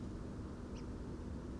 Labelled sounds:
Ring Ouzel (Turdus torquatus)
- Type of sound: nocturnal flight call
- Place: Saint-Junien, Haute-Vienne, Nouvelle-Aquitaine, France
- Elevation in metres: 220
- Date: 2021-11-06 01:33